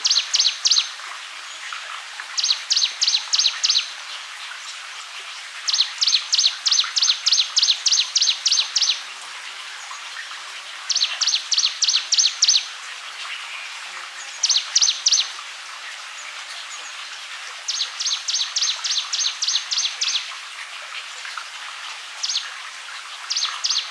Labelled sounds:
Rufescent Prinia (Prinia rufescens)